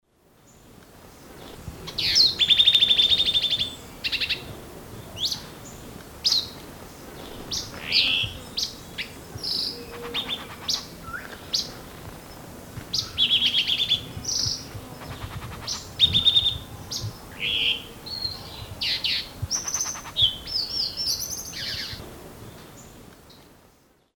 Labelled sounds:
Thick-billed Euphonia (Euphonia laniirostris)
- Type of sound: song
- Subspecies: hypoxantha
- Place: Manabí: "Tito Santos Biological Station", Ecuador
- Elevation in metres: 150
- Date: 2002-05-05 09:18
- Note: Moore et al. 2013: Bird Sounds of Ecuador DVD With imitations of Boat-billed Flycatcher and Pacific Elaenia